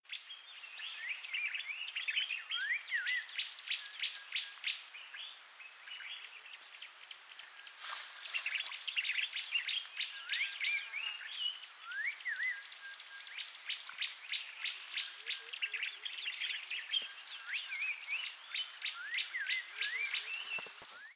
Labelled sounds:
Black-crowned Tchagra (Tchagra senegalus)
- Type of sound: song
- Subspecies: senegalus
- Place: Plateau NE of Coyah, Guinea
- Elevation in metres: 260
- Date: 2016-09-03 13:30